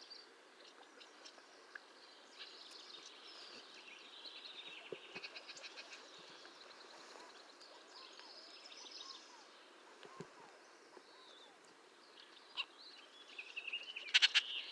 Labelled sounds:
Bullock's Oriole (Icterus bullockii)
- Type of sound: call